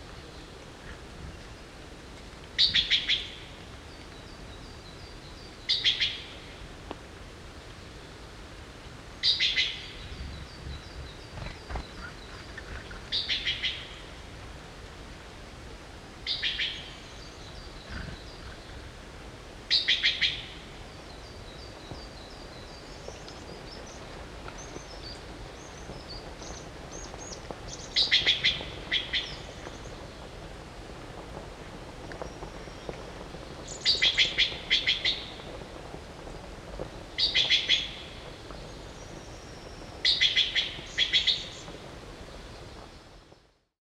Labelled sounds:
Yellow-billed Blue Magpie (Urocissa flavirostris)
- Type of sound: call